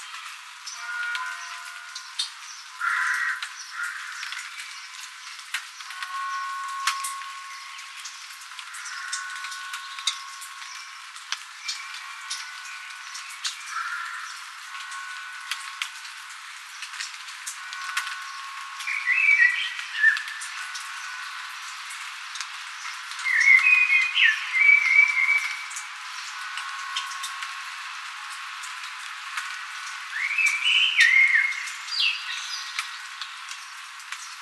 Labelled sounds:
Common Blackbird (Turdus merula)
- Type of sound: song